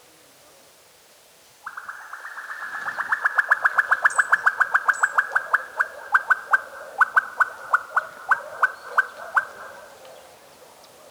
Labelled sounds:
Moustached Turca (Pteroptochos megapodius)
- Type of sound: alarm call
- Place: Estero Margarita, Quilpué, Valparaíso, Chile
- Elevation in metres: 155
- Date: 2022-07-11 16:38